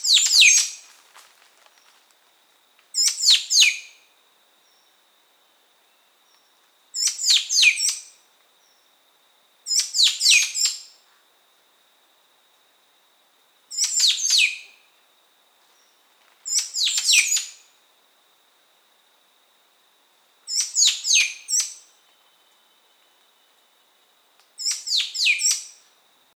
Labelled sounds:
Malia (Malia grata)
- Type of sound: call